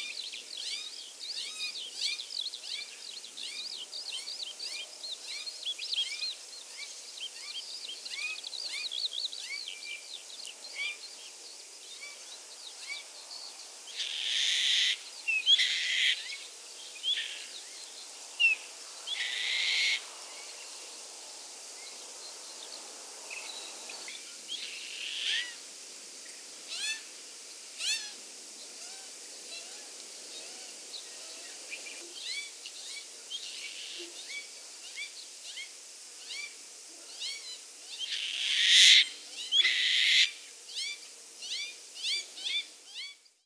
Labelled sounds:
Black-shouldered Kite (Elanus axillaris)
- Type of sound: alarm call